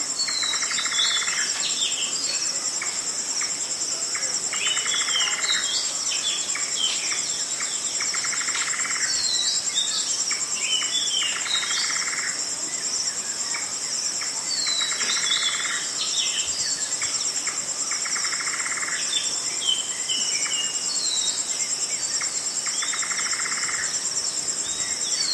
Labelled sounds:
Indian Nightjar (Caprimulgus asiaticus)
- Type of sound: song
- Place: Baaz Resort, Pench NP, Madhya Pradesh, India
- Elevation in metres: 460
- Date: 2011-05-25 04:54